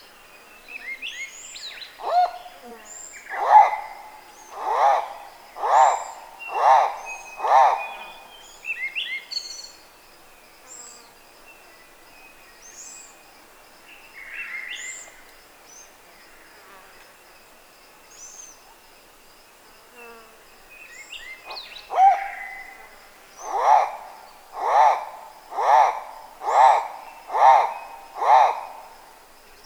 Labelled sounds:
Schalow's Turaco (Tauraco schalowi)
- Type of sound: song